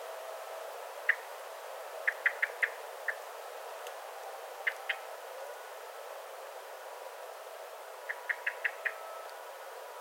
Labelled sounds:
Common Blackbird (Turdus merula)